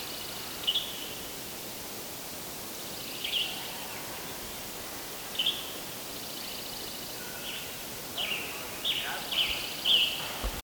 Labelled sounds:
Western Tanager (Piranga ludoviciana)
- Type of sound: call, song
- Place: Bowman Lake GNP, Flathead County, Montana, United States
- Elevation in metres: 1200
- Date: 2017-06-17 20:27